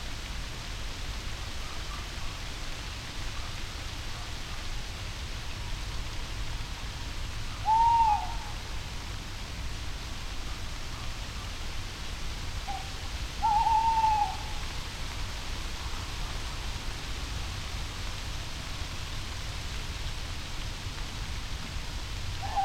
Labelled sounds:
Tawny Owl (Strix aluco)
- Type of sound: call